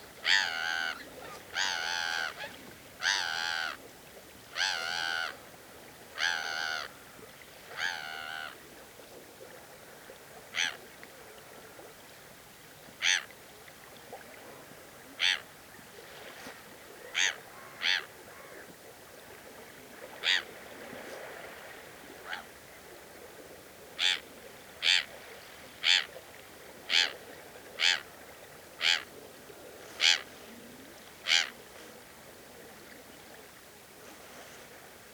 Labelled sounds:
Black-headed Gull (Chroicocephalus ridibundus)
- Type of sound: call
- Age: adult
- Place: Landkreis Vorpommern-Greifswald (near Neuenkirchen), Mecklenburg-Vorpommern, Germany
- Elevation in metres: 0
- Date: 2020-12-13 14:30
- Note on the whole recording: 2 Ind. swimming and foraging near water's edge in about 30m distance; some water noise; Tascam DR-100MkIII + 40cm Parabola; Wav: 48kHz, 16 bit, 1min04s; MP3: 48kHz, 320kBps, 53s, no filters